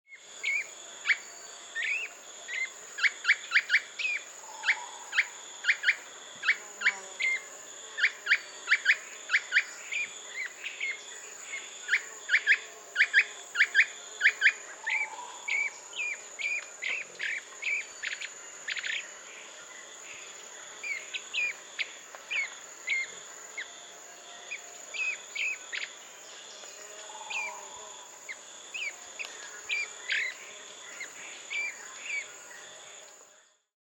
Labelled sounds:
Cinereous Antshrike (Thamnomanes caesius)